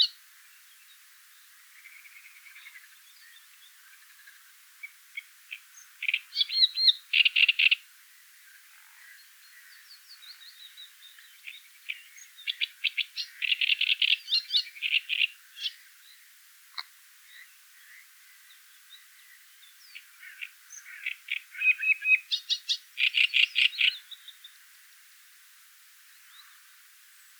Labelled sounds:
Great Reed Warbler (Acrocephalus arundinaceus)
- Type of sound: song